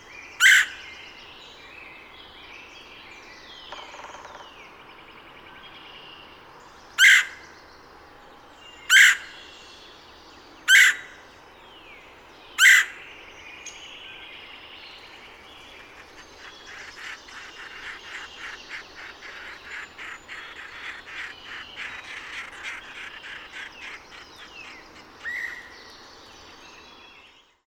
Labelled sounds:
Red-headed Woodpecker (Melanerpes erythrocephalus)